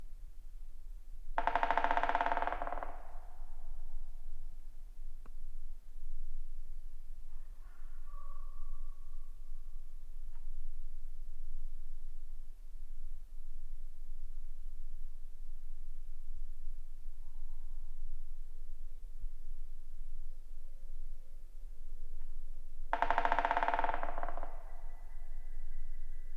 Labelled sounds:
White-backed Woodpecker (Dendrocopos leucotos)
- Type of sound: drumming
- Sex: male
- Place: Sanok (near Niebieszczany), sanocki, Województwo podkarpackie, Poland
- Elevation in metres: 440
- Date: 2018-03-24 14:00
- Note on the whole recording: on poplar